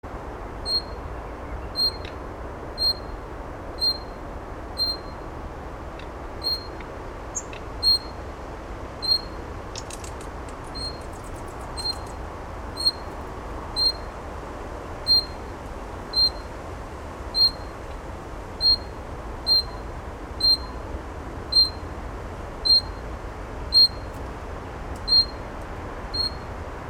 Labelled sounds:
Thrush Nightingale (Luscinia luscinia)
- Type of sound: alarm call
- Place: Botanicheskiy sad (near Cheboksary), Gorod Cheboksary, Chuvashia Republic, Russian Federation
- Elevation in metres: 180
- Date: 2019-06-25 16:30